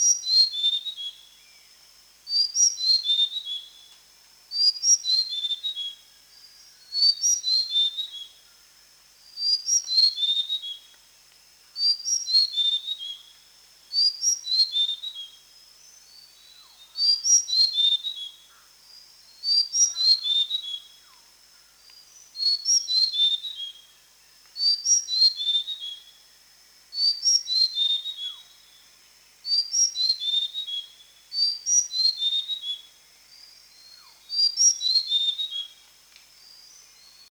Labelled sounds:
Grey-chested Jungle Flycatcher (Cyornis umbratilis)
- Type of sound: song